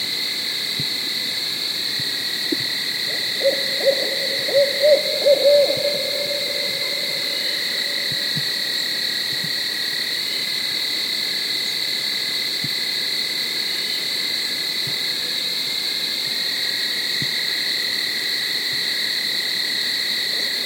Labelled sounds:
Barred Owl (Strix varia)
- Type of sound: call
- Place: Mooar Hill Road wetland, Mount Vernon, Kennebec County, Maine, United States
- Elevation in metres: 100
- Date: 2020-09-24 21:42